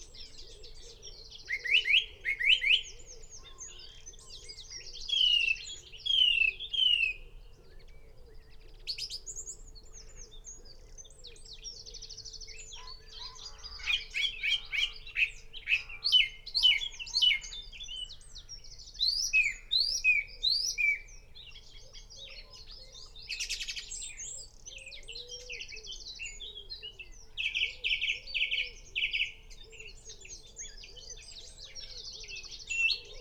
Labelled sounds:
Song Thrush (Turdus philomelos)
- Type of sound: song